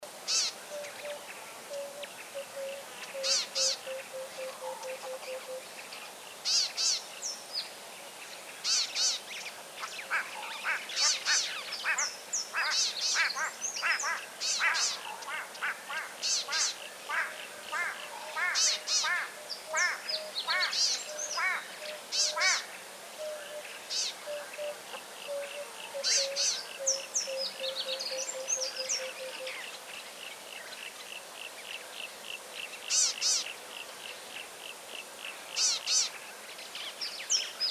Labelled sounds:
Eastern Violet-backed Sunbird (Anthreptes orientalis)
- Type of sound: call
- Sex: female
- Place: Sagala Lodge, Tsavo West, Kenya
- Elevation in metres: 600
- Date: 2018-12-07 16:46